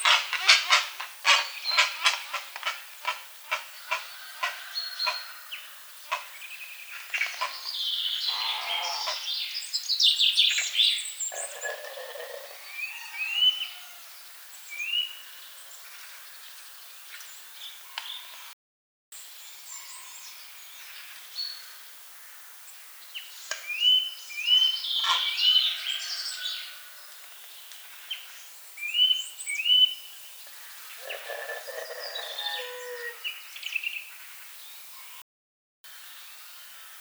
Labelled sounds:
Grey Heron (Ardea cinerea)
- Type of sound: call